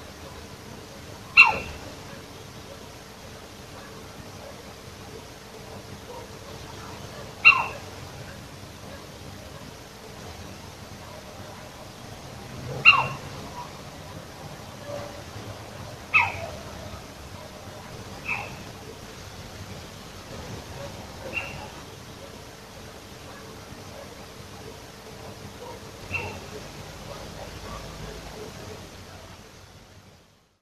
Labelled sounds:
Little Owl (Athene noctua)
- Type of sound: call